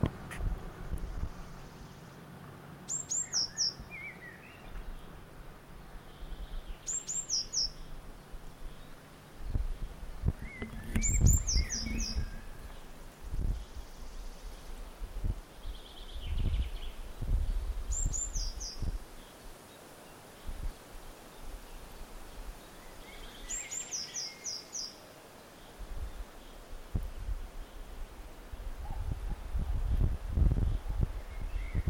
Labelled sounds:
Eurasian Blue Tit (Cyanistes caeruleus)
- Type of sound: call
- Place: Gmina Białowieża (near Białowieża), hajnowski, podlaskie, Poland
- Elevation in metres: 160
- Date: 2019-05-09 14:00